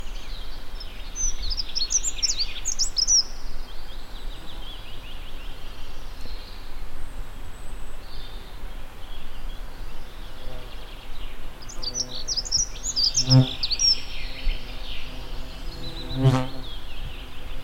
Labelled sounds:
Dunnock (Prunella modularis)
- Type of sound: song
- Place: Gmina Komańcza, Sanok County, Województwo podkarpackie, Poland
- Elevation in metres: 650
- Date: 2018-05-26 13:30